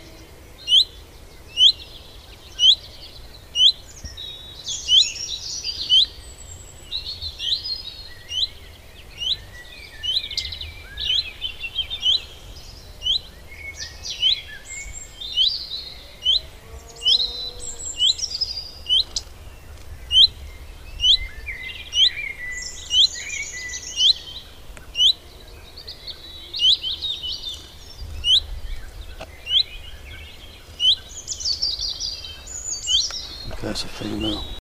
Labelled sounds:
Common Redstart (Phoenicurus phoenicurus)
- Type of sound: alarm call